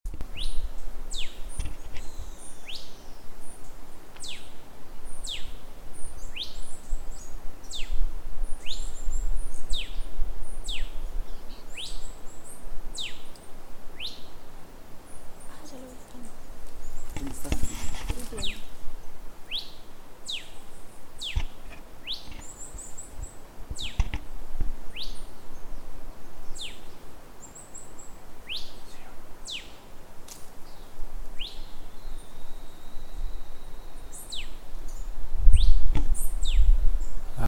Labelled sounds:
Black-chested Mountain Tanager (Cnemathraupis eximia)
- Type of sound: song
- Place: Parque Natural Los Nevados, Colombia
- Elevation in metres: 4300
- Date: 2014-03-17 10:00